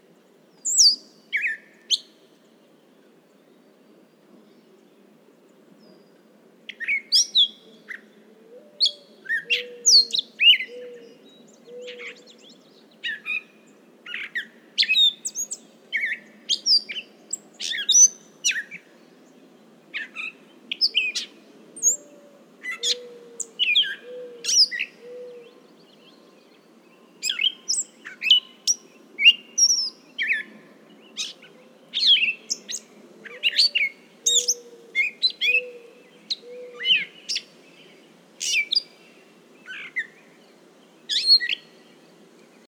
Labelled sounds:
Grey Catbird (Dumetella carolinensis)